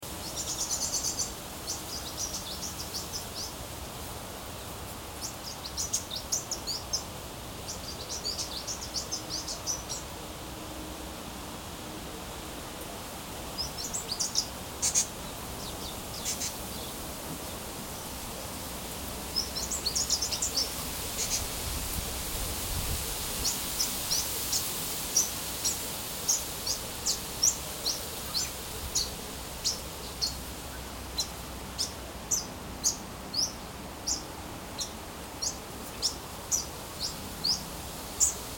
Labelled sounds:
Pin-tailed Whydah (Vidua macroura)
- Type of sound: song
- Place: Intaka Island (Century City), Milnerton, Western Cape, South Africa
- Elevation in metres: 20
- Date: 2021-01-04 06:00